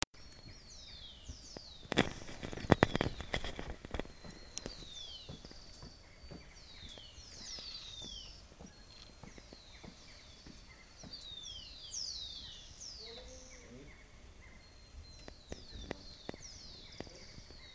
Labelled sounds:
Barred Forest Falcon (Micrastur ruficollis)
- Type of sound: dawn song
- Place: RNA El Dorado, Sierra de Santa Marta, Magdalena, Colombia
- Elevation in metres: 1800